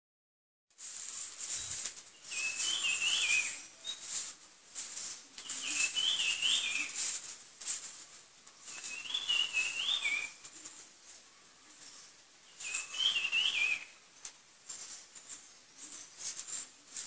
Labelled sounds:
Brown-cheeked Fulvetta (Alcippe poioicephala)
- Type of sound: call
- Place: Neelikkal, Silent Valley National Park (near Padavayal), Palakkad, Kerala, India
- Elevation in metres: 950
- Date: 2014-01-08 08:30